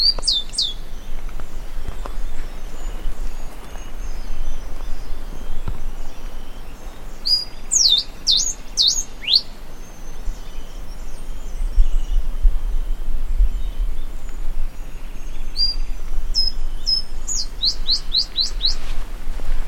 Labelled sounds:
White-rimmed Brushfinch (Atlapetes leucopis)
- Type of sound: song
- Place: La Sofia road, Sucumbios, Ecuador
- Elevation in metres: 2480
- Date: 2012-03-27 06:33
- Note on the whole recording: natural vocalization, video